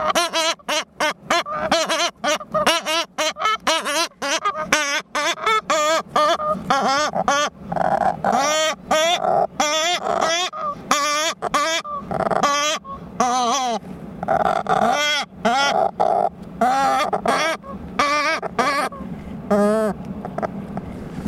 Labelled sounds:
Cory's Shearwater (Calonectris borealis)
- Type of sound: call